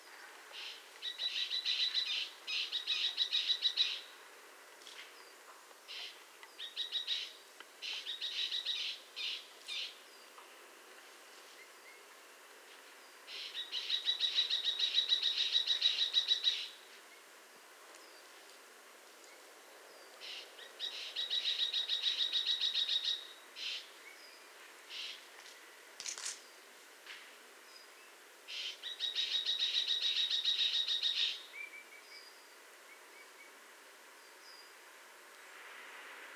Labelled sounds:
Corsican Nuthatch (Sitta whiteheadi)
- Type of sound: alarm call, call, song
- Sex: female, male
- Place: Quenza, Corse-du-Sud, Corse, France
- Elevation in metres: 1200
- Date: 2019-04-06 07:00